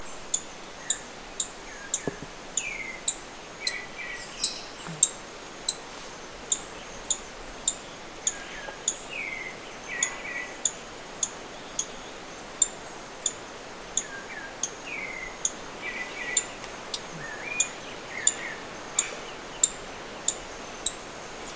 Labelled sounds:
Arrowhead Warbler (Setophaga pharetra)
- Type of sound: call
- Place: Ecclesdown, Portland, Jamaica
- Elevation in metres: 220
- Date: 2010-04-11 11:54
- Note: female in response to pishing